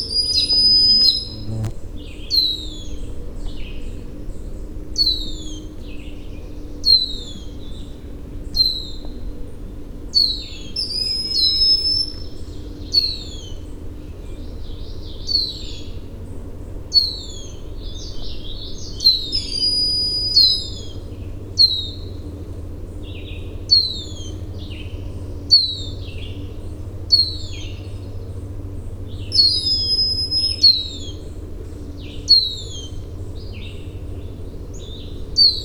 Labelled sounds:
Broad-winged Hawk (Buteo platypterus)